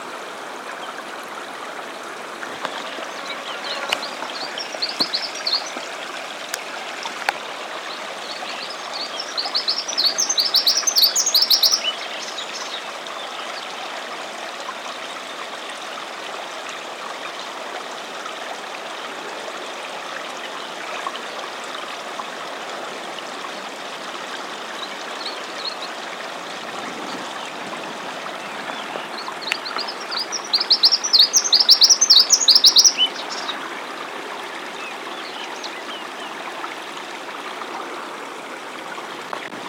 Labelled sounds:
Victorin's Warbler (Cryptillas victorini)
- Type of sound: song